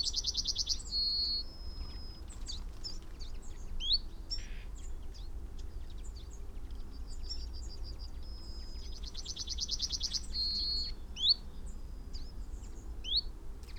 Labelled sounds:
Common Chiffchaff (Phylloscopus collybita)